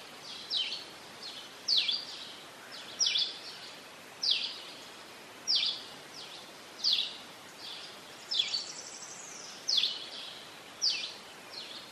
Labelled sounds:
Chivi Vireo (Vireo chivi)
- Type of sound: song